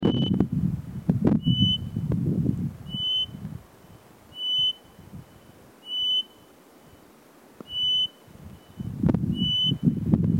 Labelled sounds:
Black-bellied Storm Petrel (Fregetta tropica)
- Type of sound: flight call, nocturnal flight call
- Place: Great Wall Station, Antarctic, Antarctica
- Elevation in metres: 0
- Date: 2019-01-29 20:00